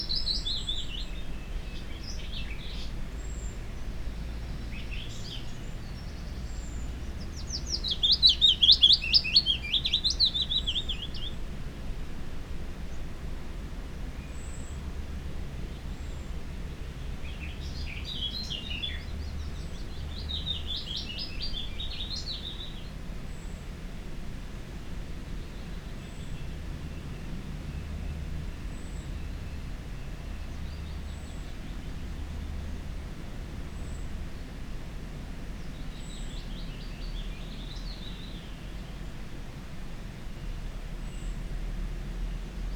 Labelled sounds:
Willow Warbler (Phylloscopus trochilus)
- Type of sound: song
- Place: Argyll and Bute, Scotland, United Kingdom
- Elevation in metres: 10
- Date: 2018-05-18 13:30